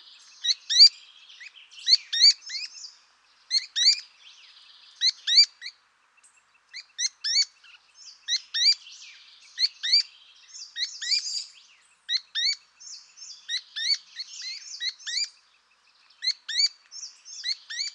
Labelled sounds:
Azara's Spinetail (Synallaxis azarae)
- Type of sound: song